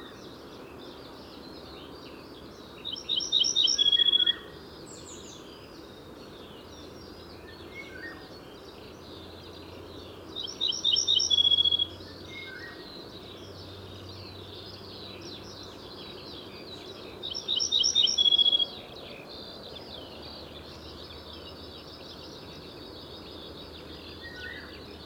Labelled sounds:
Ortolan Bunting (Emberiza hortulana)
- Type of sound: song